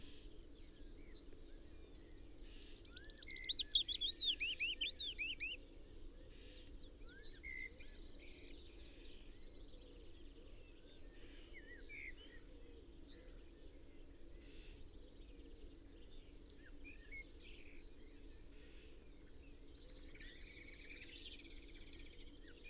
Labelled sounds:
Willow Warbler (Phylloscopus trochilus)
- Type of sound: song
- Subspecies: trochilus
- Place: Ryedale District, (near Helperthorpe), North Yorkshire, England, United Kingdom
- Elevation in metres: 80
- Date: 2019-06-01 05:10